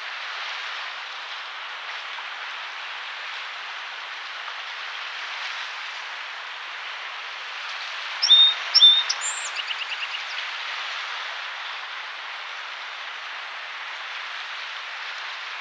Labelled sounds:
Song Sparrow (Melospiza melodia)
- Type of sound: call